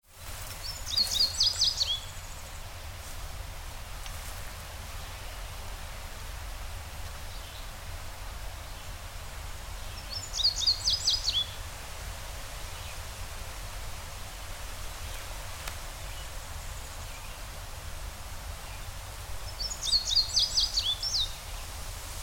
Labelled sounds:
Indigo Bunting (Passerina cyanea)
- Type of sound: song
- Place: Puslinch, Hamilton Division, Ontario, Canada
- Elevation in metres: 280
- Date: 2019-07-13 11:15
- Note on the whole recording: On territory. Background noise is leaves rustling (quite windy)